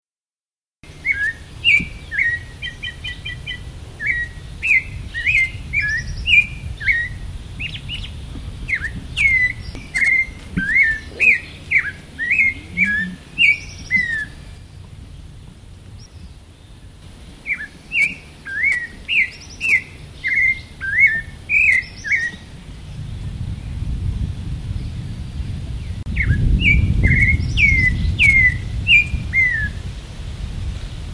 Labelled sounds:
Clay-colored Thrush (Turdus grayi)
- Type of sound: song
- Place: Ammo Dump Ponds, Panama
- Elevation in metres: 100
- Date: 2006-05-08 11:00